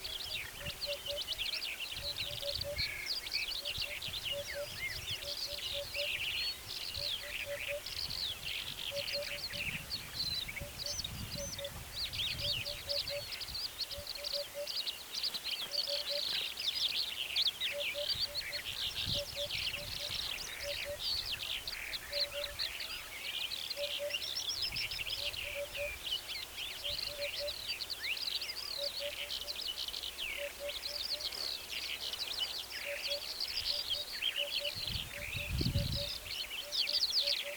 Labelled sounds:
Eurasian Hoopoe (Upupa epops)
- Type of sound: song